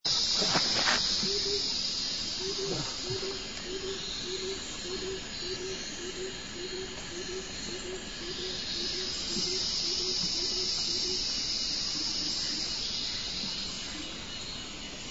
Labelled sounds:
Gilded Barbet (Capito auratus)
- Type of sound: song
- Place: Siete Julio, near Riberalta, Bolivia
- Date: 2000-10-09